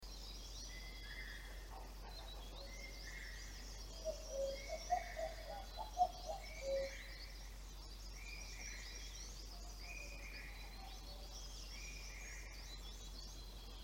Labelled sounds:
Common Cuckoo (Cuculus canorus)
- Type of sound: call, song
- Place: Loleygaon, West Bengal, India
- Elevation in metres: 1700
- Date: 2018-04-15 05:00